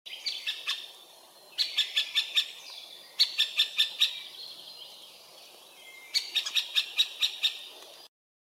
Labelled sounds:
Middle Spotted Woodpecker (Dendrocoptes medius)
- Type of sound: begging call, call
- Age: juvenile
- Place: Saarpfalz Kreis (near St. Ingbert), Saarland, Germany
- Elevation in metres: 320
- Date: 2016-06-10 13:05
- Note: fledgeling who had left the nest hole in a dead oak 6 minutes before, then climbed up and chattered rattle calls on the top of the oak stump (audio from video)